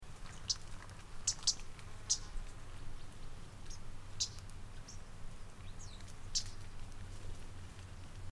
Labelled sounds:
Common Yellowthroat (Geothlypis trichas)